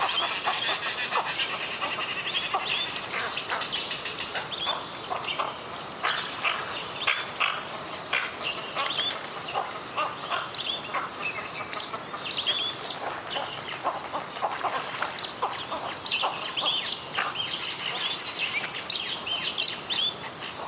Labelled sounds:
Western Cattle Egret (Bubulcus ibis)
- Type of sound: call